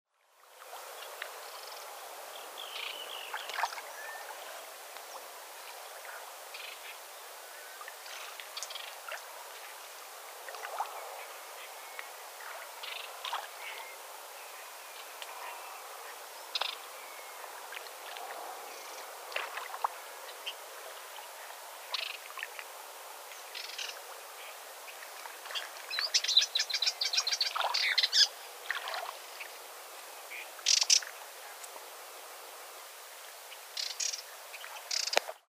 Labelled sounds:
Menetries's Warbler (Curruca mystacea)
- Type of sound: call, song
- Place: Barr al Hikman, Oman
- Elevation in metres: 0
- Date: 2012-12-07 07:00
- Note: First some uttering calls, proceeding with one song strophe